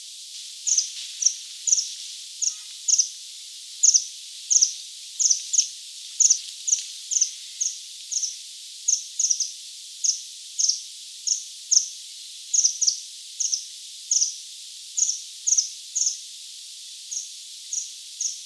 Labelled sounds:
Fire-tailed Myzornis (Myzornis pyrrhoura)
- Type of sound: call
- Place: Dirang, India
- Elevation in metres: 2700
- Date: 2024-02-18 15:00